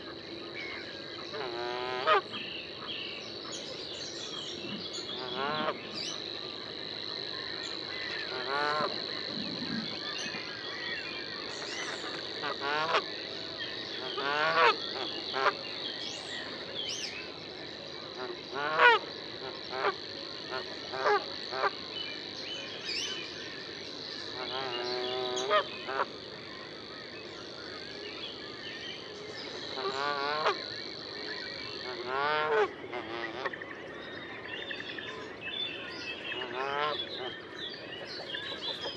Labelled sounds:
Canada Goose (Branta canadensis)